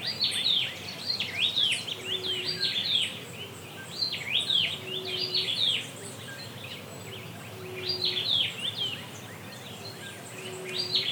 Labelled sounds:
Puerto Rican Vireo (Vireo latimeri)
- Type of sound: song